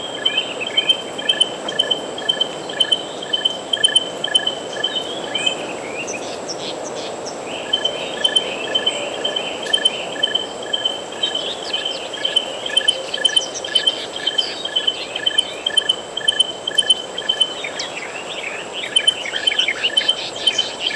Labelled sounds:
Stierling's Wren-Warbler (Calamonastes stierlingi)
- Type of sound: song